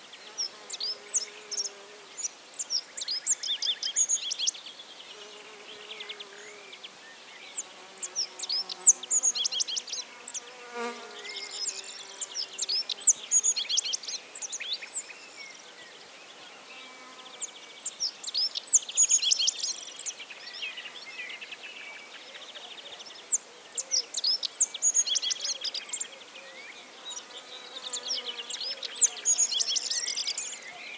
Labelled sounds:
Rock Bunting (Emberiza cia)
- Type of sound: song
- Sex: male
- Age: adult
- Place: Tierra de Barros (near Hornachos), Badajoz, Extremadura, Spain
- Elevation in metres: 700
- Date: 2020-05-05 20:00